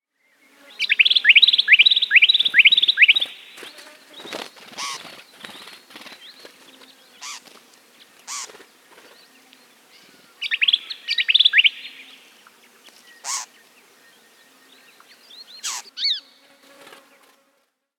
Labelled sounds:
Yellow-plumed Honeyeater (Ptilotula ornata)
- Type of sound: call, song
- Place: Gluepot, South Australia, Australia
- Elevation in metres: 70
- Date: 2016-09-01 08:30
- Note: Typical song with calls